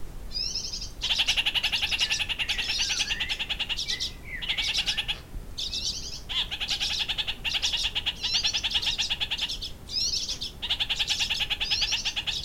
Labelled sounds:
Red-crowned Parakeet (Cyanoramphus novaezelandiae)
- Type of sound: alarm call
- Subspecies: chathamensis
- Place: Upper Tuku Valley, Chatham Island, New Zealand
- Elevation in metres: 240
- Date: 2015-10-25 07:00
- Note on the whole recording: Bird feeding in Dracophylum tree reacting to my presence